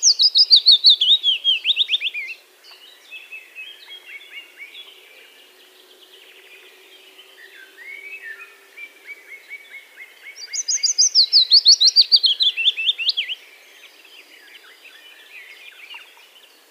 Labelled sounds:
Willow Warbler (Phylloscopus trochilus)
- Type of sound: song